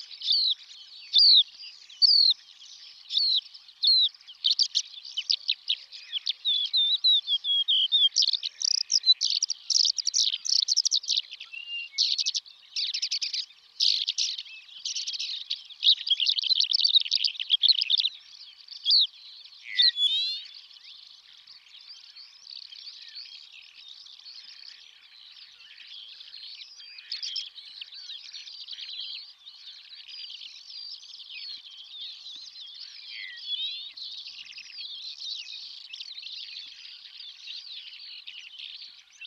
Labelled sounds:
Dupont's Lark (Chersophilus duponti)
- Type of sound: song